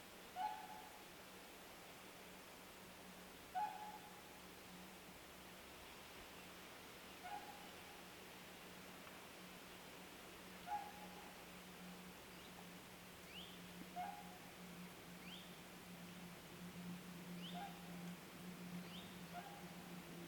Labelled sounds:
Whooper Swan (Cygnus cygnus)
- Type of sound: flight call
- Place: Gmina Osieczna (near Osieczna), leszczyński, Wielkopolskie, Poland
- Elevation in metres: 70
- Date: 2021-08-06 17:00
- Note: Lake with large reed beds. Shortly after taking off. Recorder Zoom H5 + Sennheiser MKE600. No edit